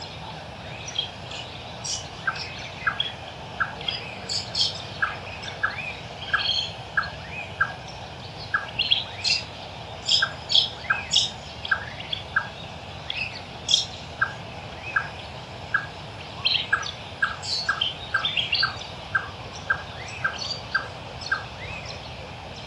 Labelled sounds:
Large-tailed Nightjar (Caprimulgus macrurus)
- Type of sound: song
- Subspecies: schlegelii
- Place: Charles Darwin University, Darwin Municipality, Northern Territory, Australia
- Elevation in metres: 10
- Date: 2021-05-10 06:28